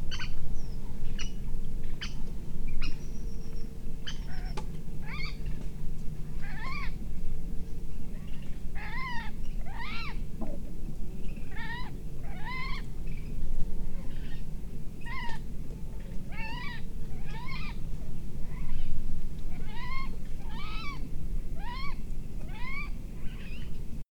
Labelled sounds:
Water Rail (Rallus aquaticus)
- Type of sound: song